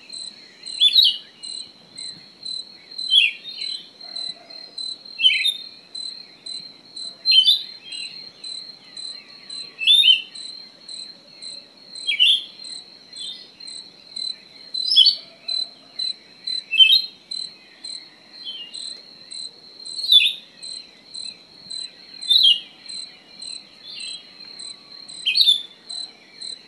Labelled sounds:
Maranon Thrush (Turdus maranonicus)
- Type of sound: song